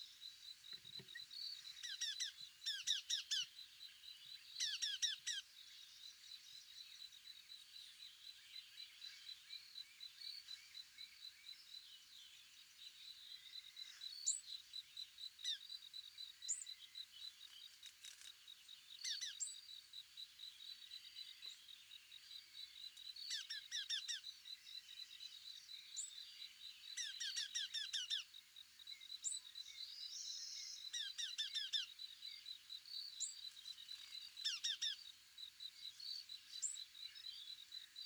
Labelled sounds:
Rufous-crowned Sparrow (Aimophila ruficeps)
- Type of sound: alarm call